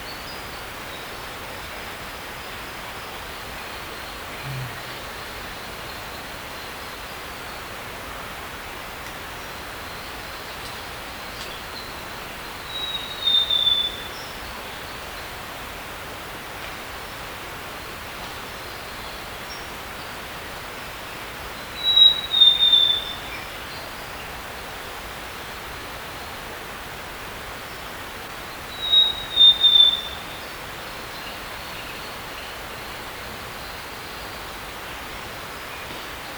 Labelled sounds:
Swynnerton's Robin (Swynnertonia swynnertoni)
- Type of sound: song